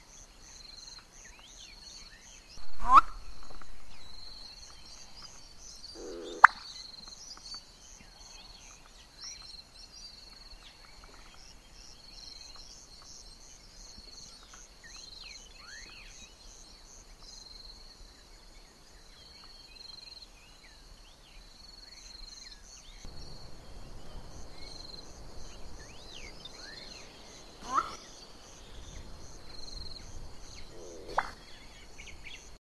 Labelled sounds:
Black-bellied Bustard (Lissotis melanogaster)
- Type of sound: call